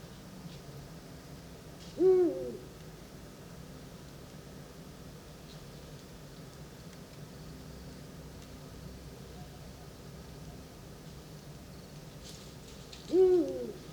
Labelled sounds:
Eurasian Eagle-Owl (Bubo bubo)
- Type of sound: song